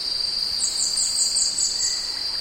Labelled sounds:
Orange-bellied Flowerpecker (Dicaeum trigonostigma)
- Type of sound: song
- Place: Jemaluang, Mersing, Johor, Malaysia
- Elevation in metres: 30
- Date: 2014-07-21 09:30